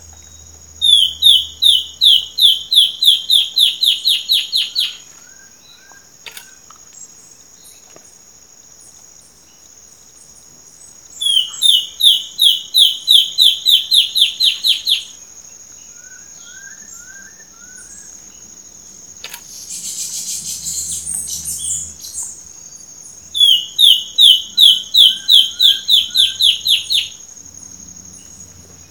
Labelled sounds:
Bare-crowned Antbird (Gymnocichla nudiceps)
- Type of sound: song
- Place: San Francisco, Antioquia (Reserva Río Claro), Colombia
- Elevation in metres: 320
- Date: 2019-08-09 06:55